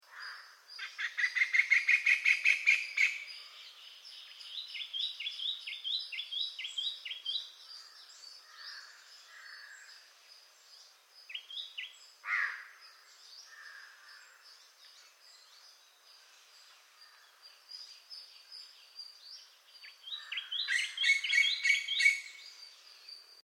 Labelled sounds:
Asian Koel (Eudynamys scolopaceus)
- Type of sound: song
- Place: Bommayapalayam, Pondicherry, Tamil Nadu, India
- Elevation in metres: 50
- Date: 2016-12-27 11:30
- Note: In the forest,close to the houses. Sound quite loud maybe 2 birds in the same time